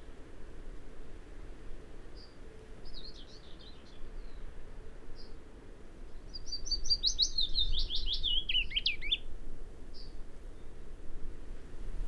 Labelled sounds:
Willow Warbler (Phylloscopus trochilus)
- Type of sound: song